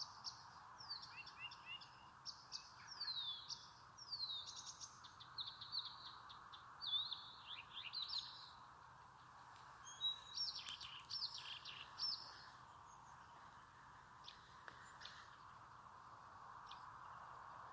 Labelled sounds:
Blyth's Reed Warbler (Acrocephalus dumetorum)
- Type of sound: song